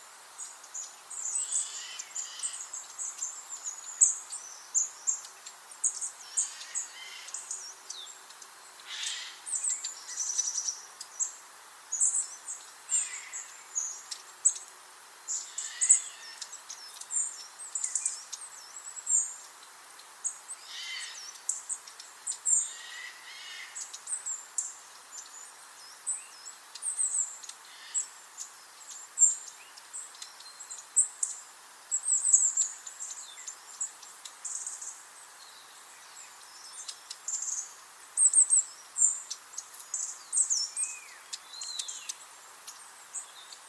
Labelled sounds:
Long-tailed Tit (Aegithalos caudatus)
- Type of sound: flight call